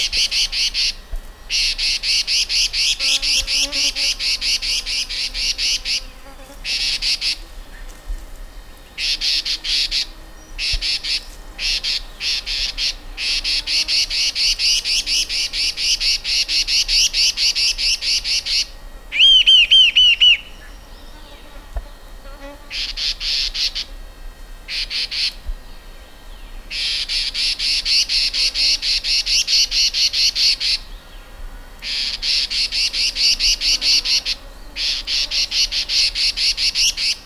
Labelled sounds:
Steere's Liocichla (Liocichla steerii)
- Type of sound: alarm call
- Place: Dasyueshan road, Heping District, Taiwan
- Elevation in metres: 1500
- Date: 2015-03-30 10:30
- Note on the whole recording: Road 210, KM35